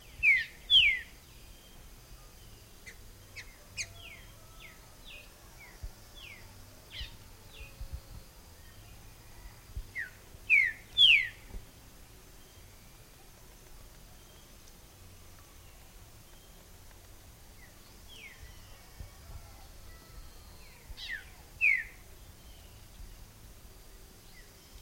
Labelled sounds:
Streaked Saltator (Saltator striatipectus)
- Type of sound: song
- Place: Suaita, Santander, Colombia
- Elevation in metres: 1400
- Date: 2003-04-08 9:15